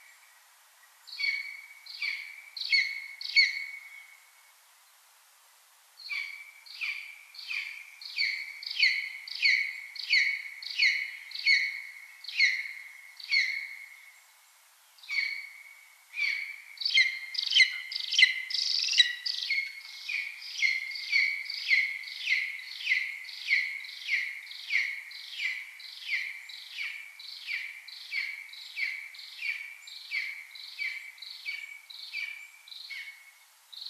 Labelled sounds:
Lesser Spotted Eagle (Clanga pomarina)
- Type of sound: call